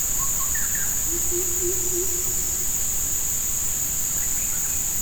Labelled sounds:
Greater Coucal (Centropus sinensis)
- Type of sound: call
- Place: Klias Forest Reserve, Sabah, Borneo, Malaysia
- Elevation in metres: 20
- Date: 2019-05-10 06:30